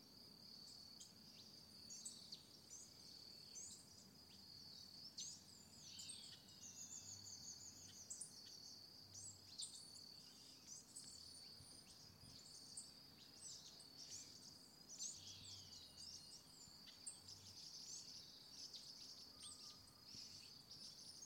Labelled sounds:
Flame-crested Tanager (Loriotus cristatus)
- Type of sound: call